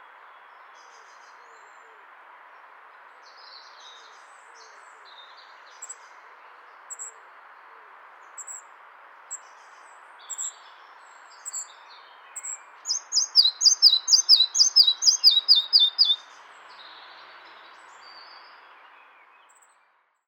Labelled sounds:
Red-breasted Flycatcher (Ficedula parva)
- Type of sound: song